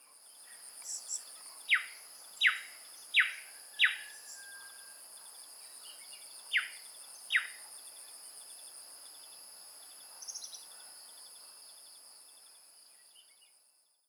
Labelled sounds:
Greater Racket-tailed Drongo (Dicrurus paradiseus)
- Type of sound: song
- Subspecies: paradiseus
- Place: Don Khon, Champasak, Laos
- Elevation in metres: 80
- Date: 2020-10-07 07:30
- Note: Probably the same bird as XC595616